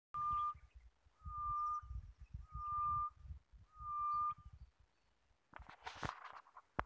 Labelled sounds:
Grey-headed Bushshrike (Malaconotus blanchoti)
- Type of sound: song
- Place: kwakilusu, oloitoktok, Kenya
- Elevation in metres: 1400
- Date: 2018-08-03 09:42
- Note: a bird calling near a riparian forest